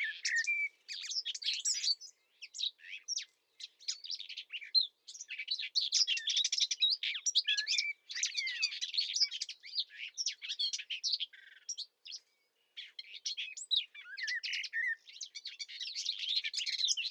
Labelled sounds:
Common Whitethroat (Curruca communis)